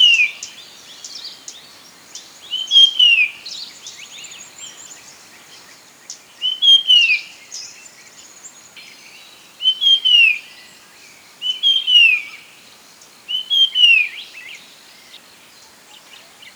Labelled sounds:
Puff-throated Babbler (Pellorneum ruficeps)
- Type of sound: song